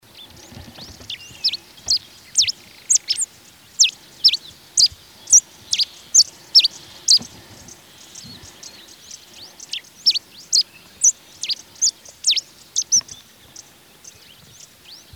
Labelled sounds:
Tucuman Mountain Finch (Poospiza baeri)
- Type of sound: song
- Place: Salta: Finca El Candado, Argentina
- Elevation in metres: 2860
- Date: 2015-01-22 06:58
- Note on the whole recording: Bushy canyon in open grassland. Very responsive to playback of this recording